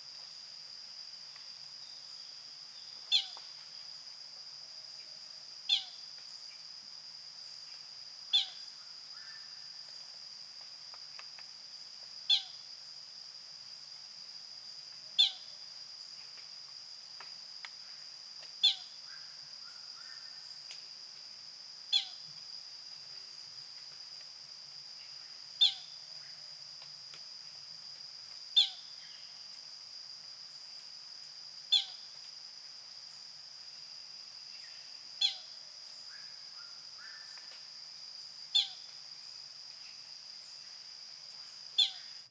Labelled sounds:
Kinglet Manakin (Machaeropterus regulus)
- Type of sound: song